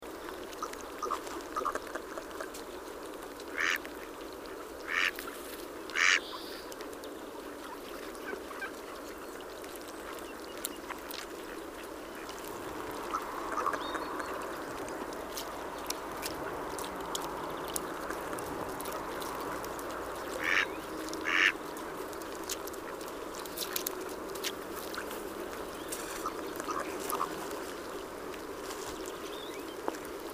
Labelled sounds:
Common Merganser (Mergus merganser)
- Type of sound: call, call male
- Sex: male
- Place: Jeziorko Wilanowskie, Poland
- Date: 2012-02-12 13:30